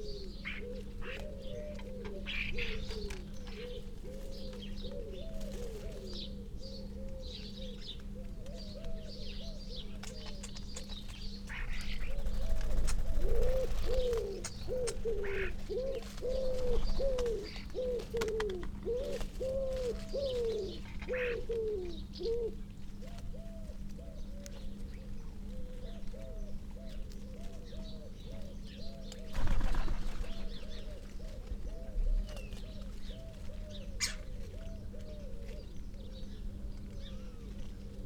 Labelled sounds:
Common Starling (Sturnus vulgaris)